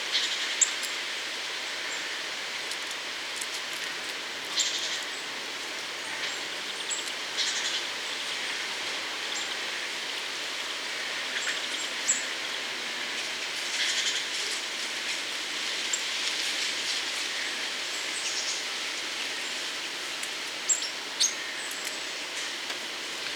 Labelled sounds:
Eurasian Nuthatch (Sitta europaea)
- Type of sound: flight call
- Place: Place du Théâtre - Marche Saint-Romain (near Sèvres), Hauts-de-Seine, Île-de-France, France
- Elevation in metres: 50
- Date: 2019-07-27 07:00